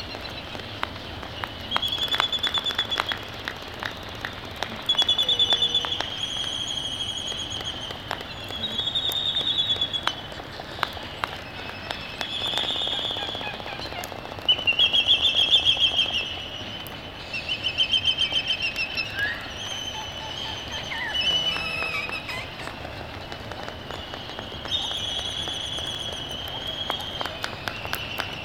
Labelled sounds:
Laysan Albatross (Phoebastria immutabilis)